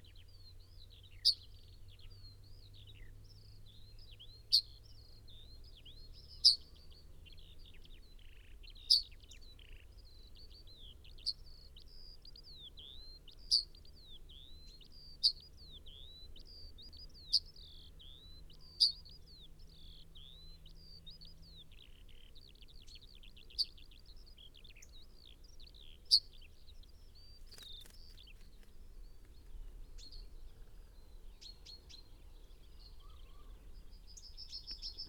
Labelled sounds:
Yellowhammer (Emberiza citrinella)
- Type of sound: call